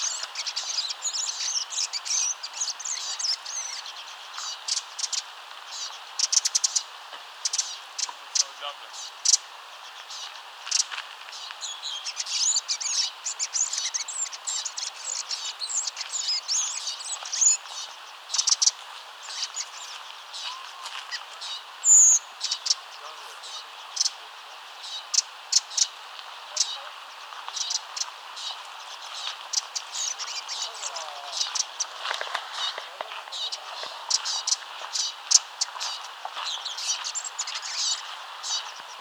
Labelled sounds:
Redwing (Turdus iliacus)
- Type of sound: alarm call, call, song, subsong
- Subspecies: coburni
- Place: Vatnajoekull National Park, East, Iceland
- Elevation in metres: 140
- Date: 2018-08-10 08:00